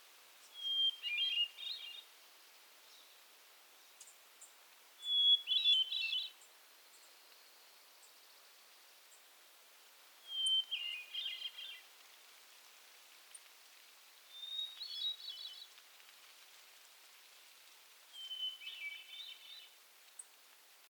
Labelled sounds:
Hermit Thrush (Catharus guttatus)
- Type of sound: song